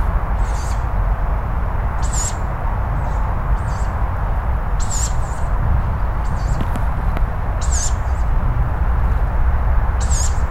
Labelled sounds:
Tawny Owl (Strix aluco)
- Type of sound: call